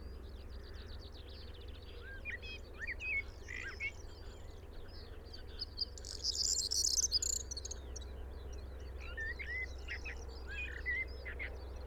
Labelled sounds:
Corn Bunting (Emberiza calandra)
- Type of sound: song